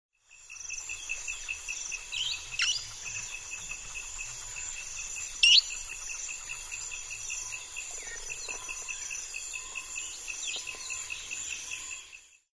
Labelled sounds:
Red-fronted Parrot (Poicephalus gulielmi)
- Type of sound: call
- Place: Atewa Range, Sagyimase, Ghana
- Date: 2022-03-11 17:30
- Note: Calls of a pair in flight